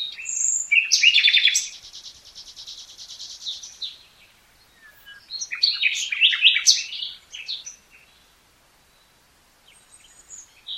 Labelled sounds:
Common Nightingale (Luscinia megarhynchos)
- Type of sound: song